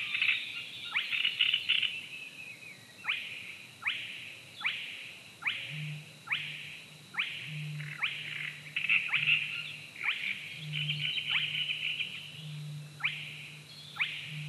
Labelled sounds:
Great Reed Warbler (Acrocephalus arundinaceus)
- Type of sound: song